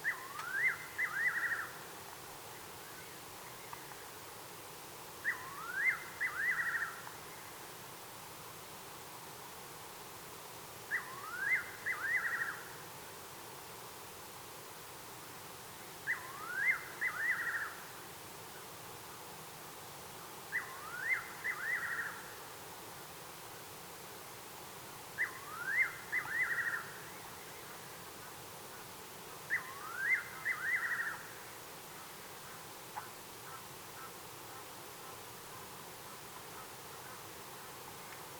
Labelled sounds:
Fiery-necked Nightjar (Caprimulgus pectoralis)
- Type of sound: song